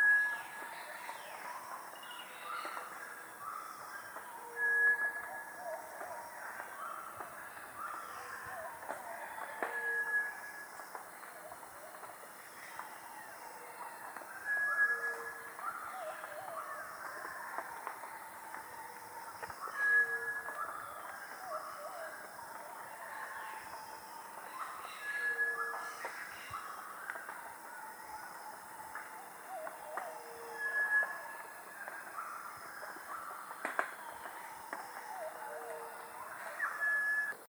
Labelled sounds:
Grey-cowled Wood Rail (Aramides cajaneus)
- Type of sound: duet, song, song in duet
- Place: Rio Chandless, Parque Estadual Chandless, Manoel Urbano, Acre, Brazil
- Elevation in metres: 180
- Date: 2008-02-16 6:11
- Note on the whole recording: DCB 601-4f